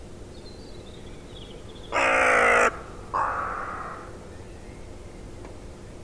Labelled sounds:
Carrion Crow (Corvus corone)
- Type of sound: call
- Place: Roosendaal, Roosendaal, Noord-Brabant, Netherlands
- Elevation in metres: 10
- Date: 2020-04-05 06:07